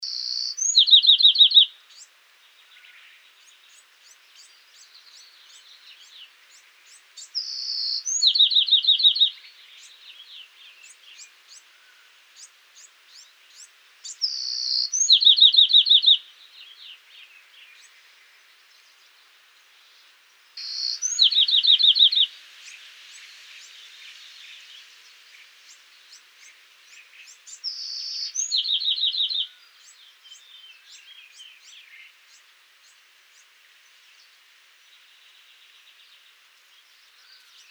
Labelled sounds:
Bewick's Wren (Thryomanes bewickii)
- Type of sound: song
- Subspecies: eremophilus
- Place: Portal, Arizona, United States
- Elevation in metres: 1400
- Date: 2015-05-01 05:28
- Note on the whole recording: interval shortened at 0:20; song before sunrise